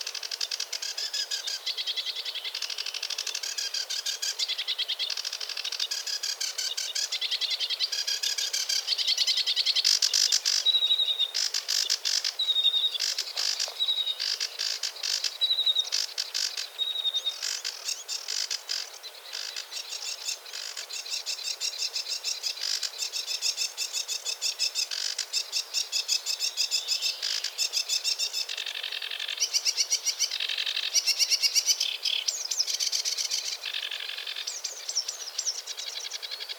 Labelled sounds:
Sedge Warbler (Acrocephalus schoenobaenus)
- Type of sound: song